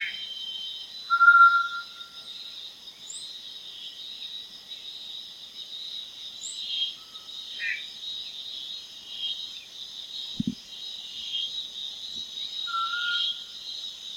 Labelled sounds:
Thicket Tinamou (Crypturellus cinnamomeus)
- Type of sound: song
- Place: San Marcos, Honduras
- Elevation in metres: 950
- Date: 2014-04-08 18:00